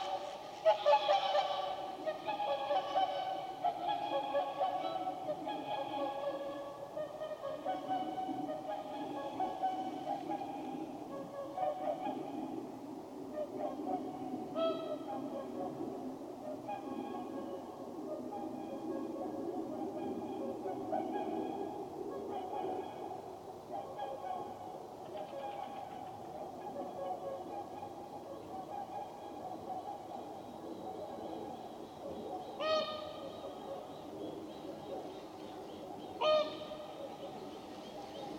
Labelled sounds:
Whooper Swan (Cygnus cygnus)
- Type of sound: flight call